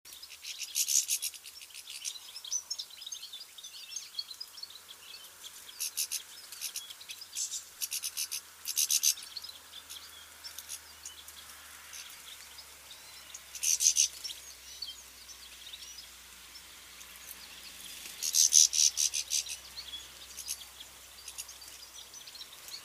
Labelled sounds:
European Goldfinch (Carduelis carduelis)
- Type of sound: call, flight call, subsong
- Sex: female, male
- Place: refugio de la serpiente, estepa, Sevilla, Andalucía, Spain
- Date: 2015-12-21